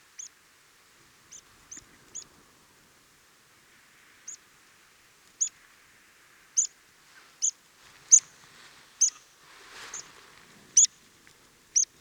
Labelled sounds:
Water Pipit (Anthus spinoletta)
- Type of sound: flight call
- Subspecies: blakistoni
- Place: Chandmani, Khovd, Mongolia
- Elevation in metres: 3000
- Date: 2022-08-27 10:00